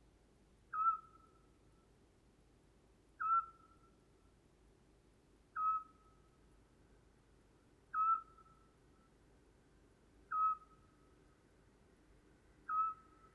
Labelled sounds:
Eurasian Scops Owl (Otus scops)
- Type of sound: song